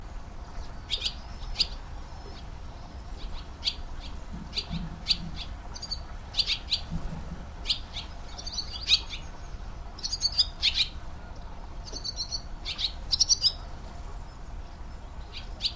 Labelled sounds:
Barn Swallow (Hirundo rustica)
- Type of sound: alarm call, call, flight call
- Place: Müritz (near Rechlin), Mecklenburg-Vorpommern, Germany
- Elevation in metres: 60
- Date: 2015-08-07 08:00